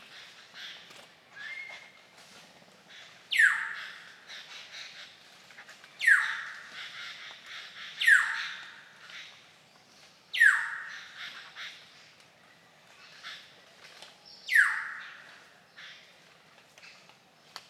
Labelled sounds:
Black-hooded Oriole (Oriolus xanthornus)
- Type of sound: call